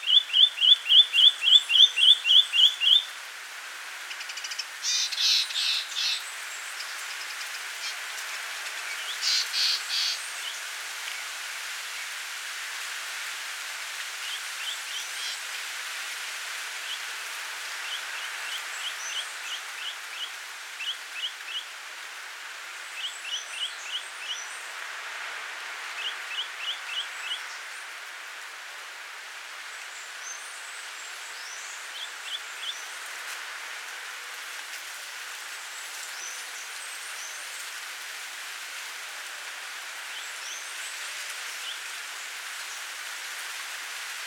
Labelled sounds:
Scrub Greenlet (Hylophilus flavipes)